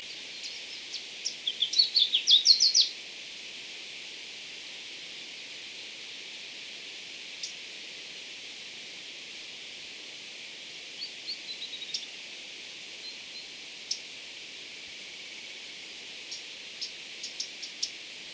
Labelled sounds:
Black-crested Warbler (Myiothlypis nigrocristata)
- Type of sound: song
- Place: Llanganuco lake area, Ancash, Peru
- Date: 2008-07-25 06:30
- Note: ID certainty 100%. (Archiv. tape 532 side A track 13 seq. A)